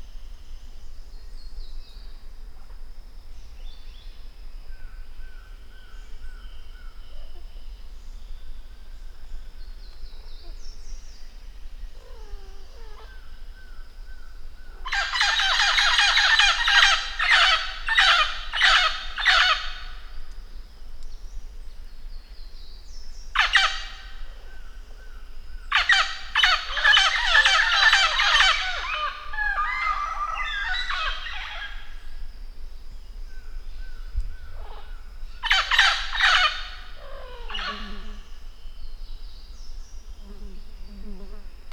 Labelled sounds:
Southern Mealy Amazon (Amazona farinosa)
- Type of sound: song